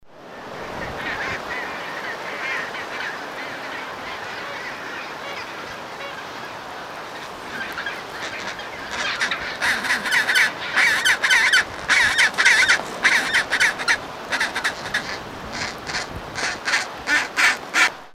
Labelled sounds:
Chinstrap Penguin (Pygoscelis antarcticus)
- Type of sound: song
- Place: Isla Elefante, Antarctic Peninsula, Antarctica
- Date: 2000-12-04